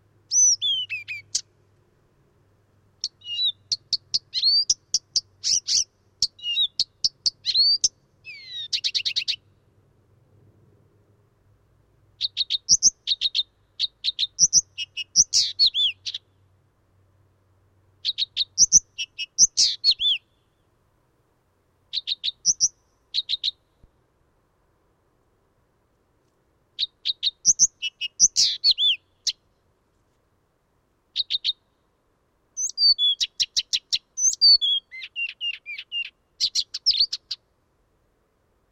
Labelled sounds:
Blyth's Reed Warbler (Acrocephalus dumetorum)
- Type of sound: song